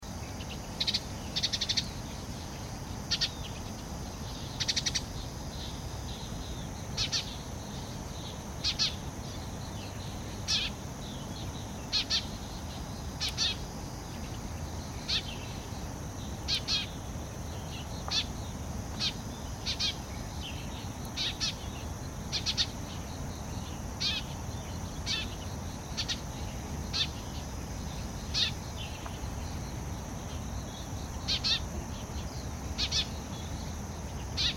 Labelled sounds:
Eurasian Tree Sparrow (Passer montanus)
- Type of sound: call
- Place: Olympic Park, Beijing, China
- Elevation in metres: 40
- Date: 2022-09-22 06:30
- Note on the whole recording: common nasal calls Zoom H1n